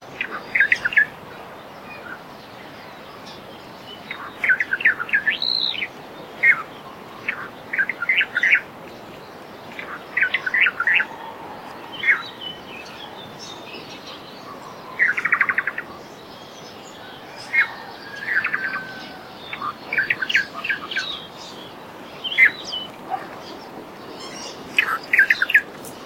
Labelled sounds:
Cape Verde Warbler (Acrocephalus brevipennis)
- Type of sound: song
- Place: Praia, Cape Verde
- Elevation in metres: 90
- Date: 2013-03-13 06:00